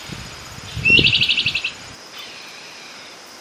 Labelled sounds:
Bran-colored Flycatcher (Myiophobus fasciatus)
- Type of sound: song
- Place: Goiânia, Goiás, Fazenda Lageado, Brazil
- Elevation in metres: 900
- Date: 2021-06-03 9:41